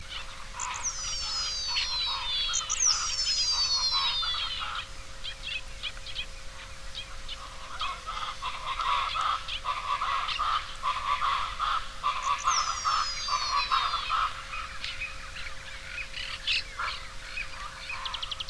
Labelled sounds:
Yellowish Pipit (Anthus lutescens)
- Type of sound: song
- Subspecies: lutescens
- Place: Transpantaneira, Mato Grosso, Brazil
- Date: 2005-07-28 09:00
- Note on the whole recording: ID certainty 100%. (Archiv. tape 376 side B track 21 seq. A)